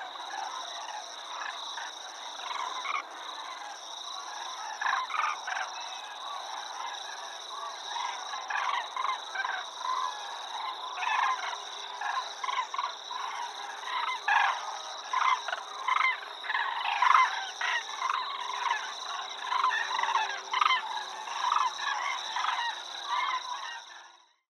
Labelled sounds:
Common Crane (Grus grus)
- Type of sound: call